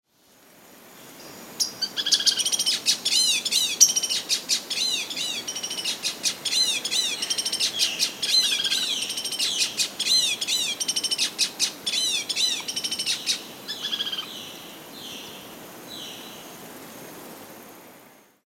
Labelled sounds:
Magpie Tanager (Cissopis leverianus)
- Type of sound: song
- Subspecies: leverianus
- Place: ACM Riberas del Zamora, Limón Indanza, Morona Santiago, Ecuador
- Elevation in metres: 650
- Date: 2014-03-21 11:00